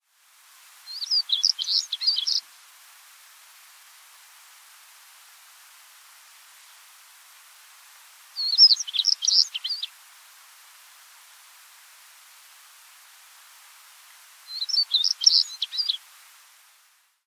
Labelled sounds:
African Stonechat (Saxicola torquatus)
- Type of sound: song
- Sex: male
- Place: Near Port Alfred, Eastern Cape, South Africa
- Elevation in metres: 90
- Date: 2018-08-02 15:02
- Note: Calling from a low bush in open grassland